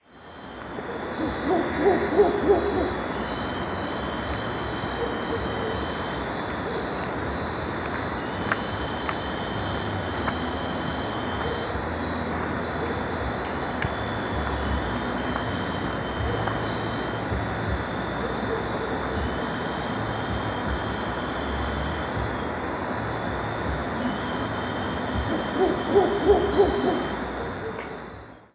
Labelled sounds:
Mottled Owl (Strix virgata)
- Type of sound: song
- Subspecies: borelliana
- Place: Estação Veracruz, Porto Seguro, BA, Brazil
- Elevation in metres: 70
- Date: 2017-08-15 19:00
- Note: All timings original. High pass filter 200 Hz. Low pass filter 2000 Hz. Off notes pop removed. Normalized. Playback unknown: we were using playback for another species, this one could have been in the background of the recording